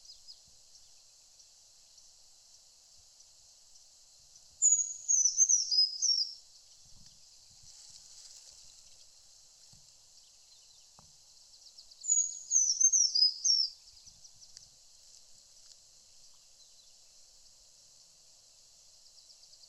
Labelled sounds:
Brown Creeper (Certhia americana)
- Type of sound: song